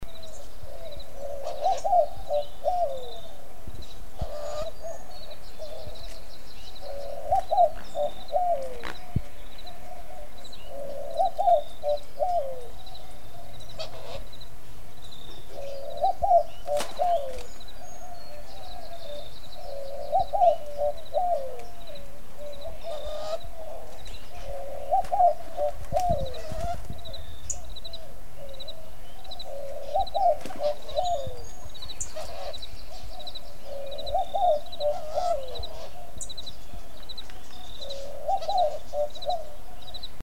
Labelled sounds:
White-winged Dove (Zenaida asiatica)
- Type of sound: song
- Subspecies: mearnsi
- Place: San Isidro, Baja Sur, Mexico
- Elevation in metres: 100
- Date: 2007-03-16 08:00